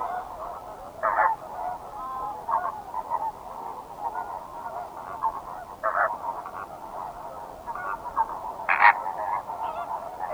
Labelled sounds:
Greater Flamingo (Phoenicopterus roseus)
- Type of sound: call